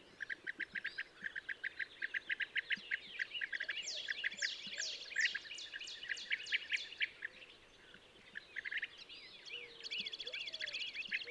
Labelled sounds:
Brown-crested Flycatcher (Myiarchus tyrannulus)
- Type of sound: call